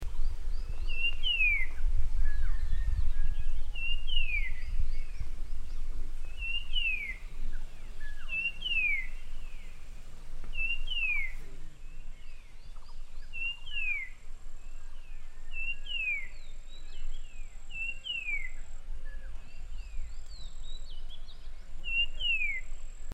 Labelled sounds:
Puff-throated Babbler (Pellorneum ruficeps)
- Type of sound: song
- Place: Tea estate near Kaziranga National Park, India
- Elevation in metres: 100
- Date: 2011-04-11 09:00